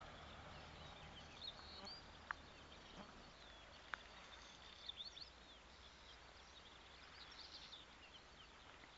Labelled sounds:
Black Redstart (Phoenicurus ochruros)
- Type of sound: song
- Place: Poretskiy rayon, Chuvashia, Russian Federation
- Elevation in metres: 150
- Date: 2013-06-09 08:00